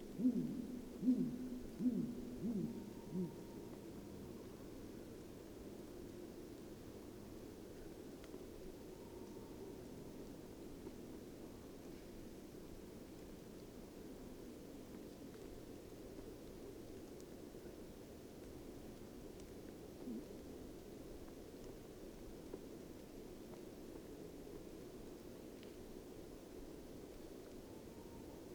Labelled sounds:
Great Grey Owl (Strix nebulosa)
- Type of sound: song